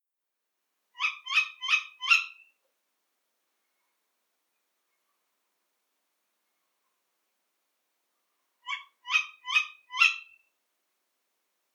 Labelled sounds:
Tawny Owl (Strix aluco)
- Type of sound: call
- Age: adult
- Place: Marval, Haute-Vienne, Nouvelle-Aquitaine, France
- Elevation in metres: 340
- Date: 2020-04-16 22:00
- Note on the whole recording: Bird calling from tree in rural village garden. A regular nightly performer in recent weeks